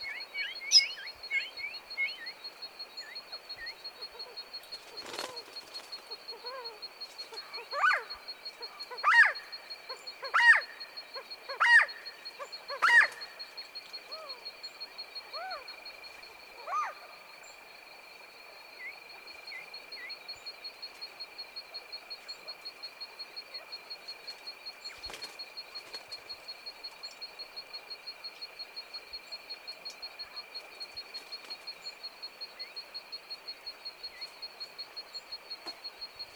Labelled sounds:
Elegant Quail (Callipepla douglasii)
- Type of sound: call, song
- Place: Reserva Monte Mojino, Sonora, Mexico
- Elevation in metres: 320
- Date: 2013-12-17 18:00